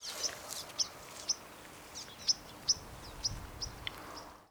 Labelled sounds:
Yellow-crowned Bishop (Euplectes afer)
- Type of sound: call
- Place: Arrozal Nossa Senhora do Rosário, Faro District, Portugal
- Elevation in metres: 0
- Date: 2023-10-21 09:55